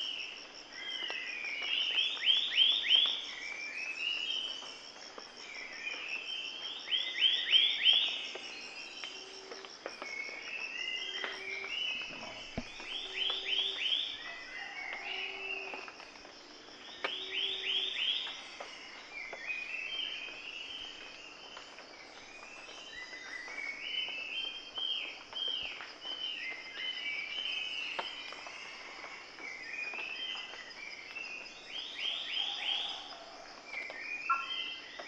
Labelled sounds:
White-necked Myna (Streptocitta albicollis)
- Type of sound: call